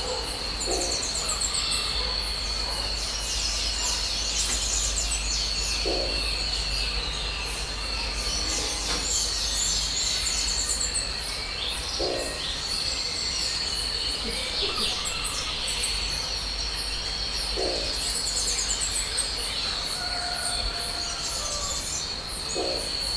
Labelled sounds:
Eared Dove (Zenaida auriculata)
- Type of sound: call